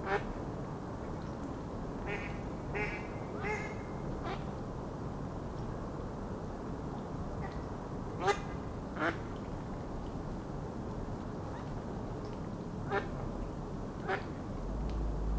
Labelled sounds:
Mallard (Anas platyrhynchos)
- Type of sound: call